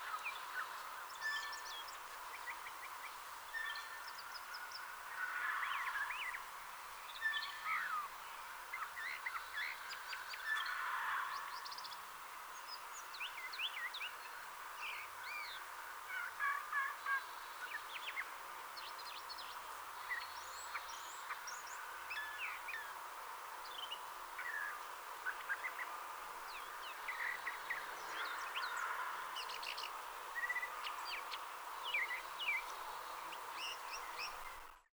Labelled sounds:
Brown Thrasher (Toxostoma rufum)
- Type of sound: song